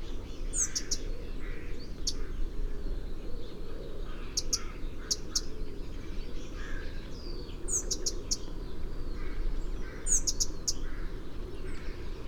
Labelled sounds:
Spotted Flycatcher (Muscicapa striata)
- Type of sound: call